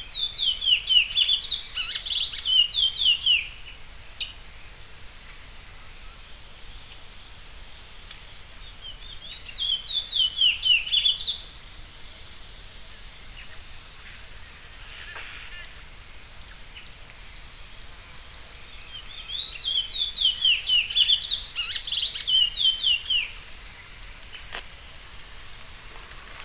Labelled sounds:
Chestnut-bellied Seed Finch (Sporophila angolensis)
- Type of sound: song